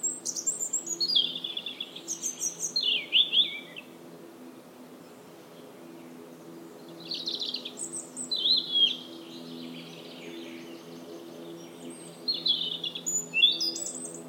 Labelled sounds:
European Robin (Erithacus rubecula)
- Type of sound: song